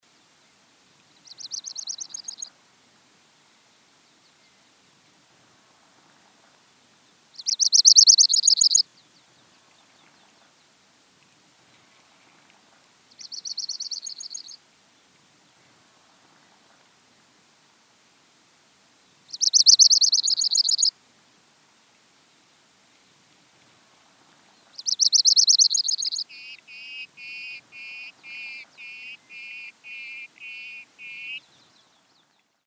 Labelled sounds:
Ochre-breasted Pipit (Anthus nattereri)
- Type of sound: song
- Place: Parque Nacional Serra da Canastra, São Roque de Minas, MG, Brazil
- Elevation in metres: 1350
- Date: 2002-10-31 09:46
- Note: Same bird as in XC5978 - first song given on ground